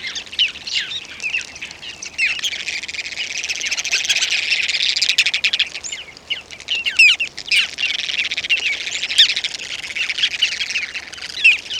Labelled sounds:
Ruddy Turnstone (Arenaria interpres)